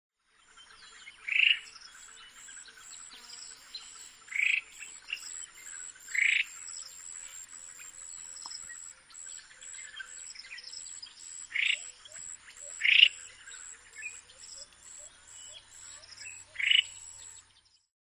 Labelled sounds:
Plain Greenbul (Eurillas curvirostris)
- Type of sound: call
- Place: Ebekawopa (Abrafo)--"stingless bee center" forest patch, Ghana
- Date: 2022-03-28 08:00